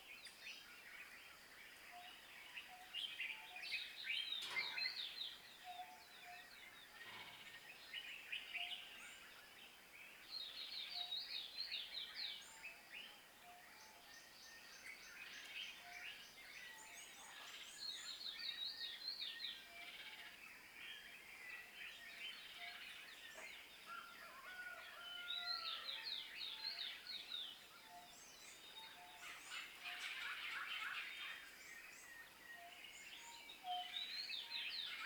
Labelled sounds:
Northern Yellow White-eye (Zosterops senegalensis)
- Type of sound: song